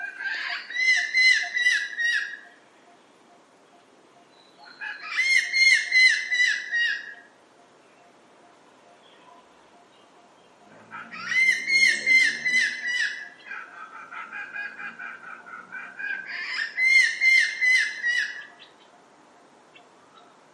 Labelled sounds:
Stork-billed Kingfisher (Pelargopsis capensis)
- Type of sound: song
- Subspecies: burmanica
- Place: Nakhon Pathom, Amphoe Mueang Nakhon Pathom, Chang Wat Nakhon Pathom, Thailand
- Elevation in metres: 10
- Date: 2022-04-11 15:30